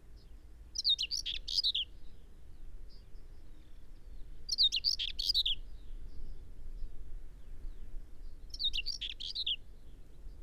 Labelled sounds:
Common Whitethroat (Curruca communis)
- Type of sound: song